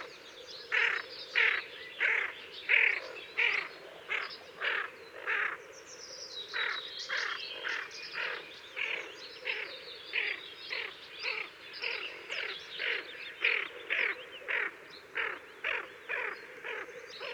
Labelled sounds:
Tufted Duck (Aythya fuligula)
- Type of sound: call